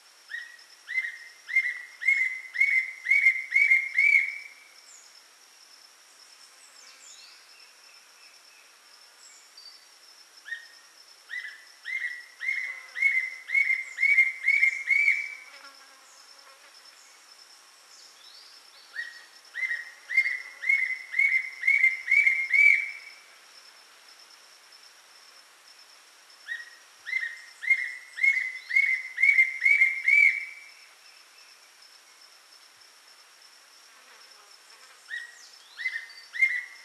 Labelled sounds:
Bright-rumped Attila (Attila spadiceus)
- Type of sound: song